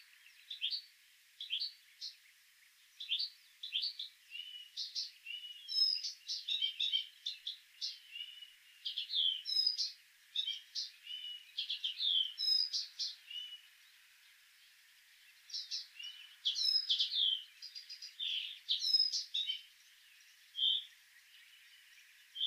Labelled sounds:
Blyth's Reed Warbler (Acrocephalus dumetorum)
- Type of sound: song